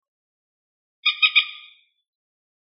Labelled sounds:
Common Moorhen (Gallinula chloropus)
- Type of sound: nocturnal flight call
- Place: Solberga, Sweden
- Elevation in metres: 40
- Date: 2021-04-21 00:01